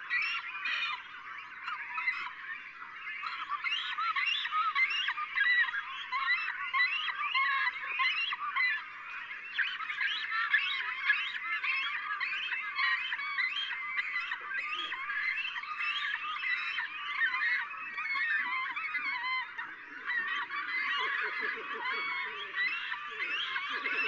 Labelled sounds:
Great Cormorant (Phalacrocorax carbo)